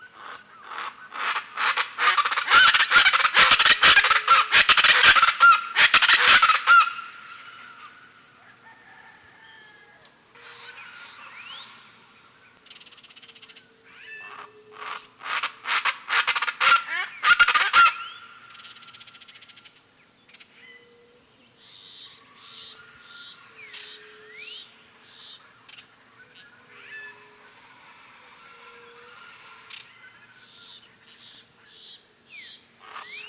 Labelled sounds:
Rufous-bellied Chachalaca (Ortalis wagleri)
- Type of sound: dawn song
- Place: Panuco road, Sinaloa, Mexico
- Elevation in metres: 600
- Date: 2002-04-04 10:00
- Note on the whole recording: ID certainty 100%. (Archiv. tape 146 side B track 11 seq. A)